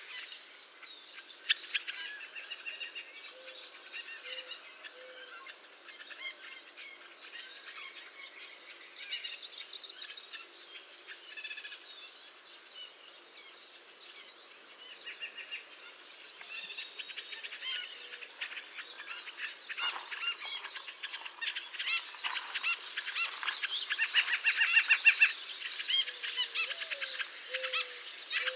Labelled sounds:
White-breasted Nuthatch (Sitta carolinensis)